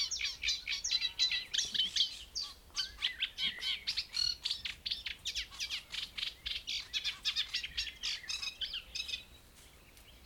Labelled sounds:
Eurasian Reed Warbler (Acrocephalus scirpaceus)
- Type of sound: song